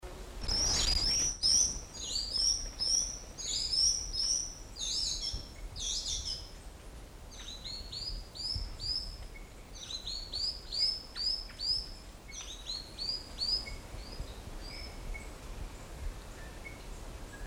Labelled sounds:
Hooded Mountain Tanager (Buthraupis montana)
- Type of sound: song
- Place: Finca Yerbabuenal (sobre Toche), canon del rio Toche, Tolima, Colombia
- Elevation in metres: 2400
- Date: 1998-06-22 15:50